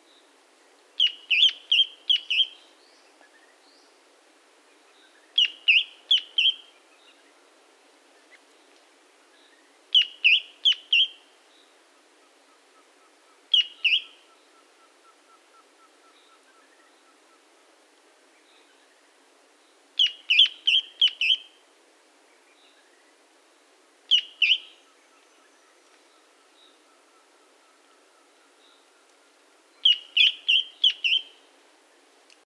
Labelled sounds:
Ferruginous Antbird (Drymophila ferruginea)
- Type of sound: song